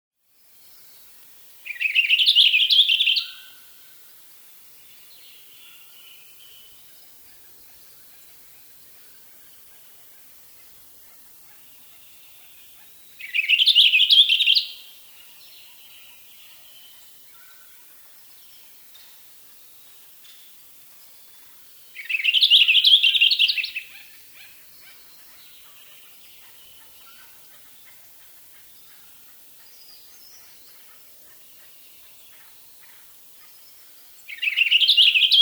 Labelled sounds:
Purple Finch (Haemorhous purpureus)
- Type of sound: song
- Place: Mount Laguna, Agua Dulce Creek, San Diego County, California, United States
- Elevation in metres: 1700
- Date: 2021-05-10 07:35